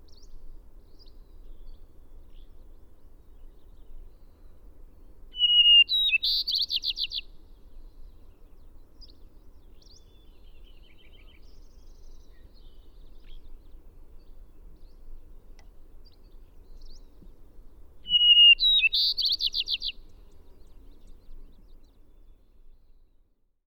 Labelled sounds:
White-crowned Sparrow (Zonotrichia leucophrys)
- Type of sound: song